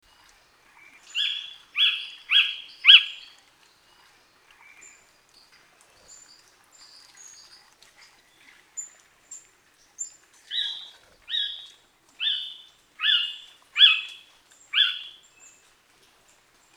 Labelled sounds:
Yellow-spotted Honeyeater (Meliphaga notata)
- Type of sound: song
- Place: Mt. Lewis, Julatten, Queensland, Australia
- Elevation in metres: 1000
- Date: 2016-01-01 07:30
- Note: songs from an adult bird moving high in tall rainforest